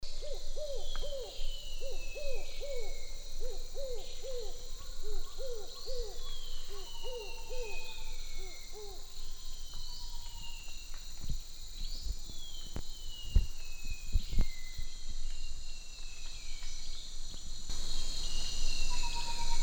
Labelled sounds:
White-crowned Hornbill (Berenicornis comatus)
- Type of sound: call
- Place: Ulu Mudah, Kedah (nr Earth Lodge), Malaysia
- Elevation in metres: 120
- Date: 2011-11-13 07:30
- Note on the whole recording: small flock near the clearing